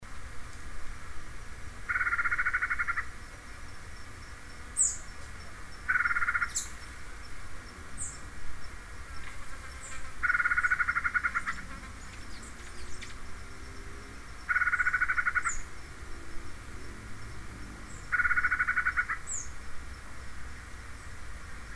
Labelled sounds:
Planalto Slaty Antshrike (Thamnophilus pelzelni)
- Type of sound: chamado de contato
- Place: Caldas Novas, Goiás, Trilha do paredão PESCAN, Brazil
- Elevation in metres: 750
- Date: 2013-07-27 09:15